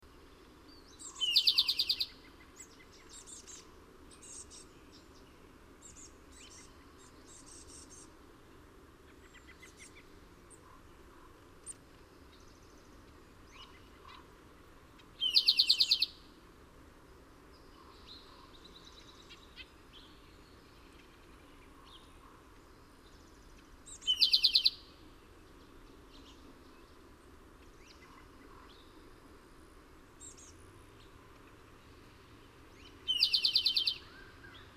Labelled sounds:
Spotted Towhee (Pipilo maculatus)
- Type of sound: song
- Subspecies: oregonus
- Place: Saanich (near Victoria), Capital, British Columbia, Canada
- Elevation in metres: 80
- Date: 2014-06-24 09:00